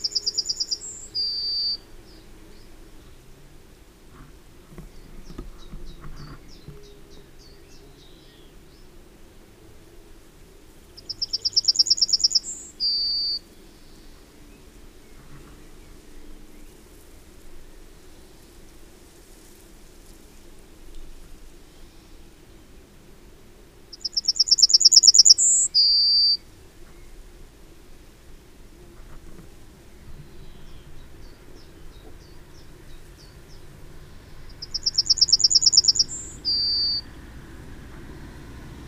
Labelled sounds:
Yellowhammer (Emberiza citrinella)
- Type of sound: song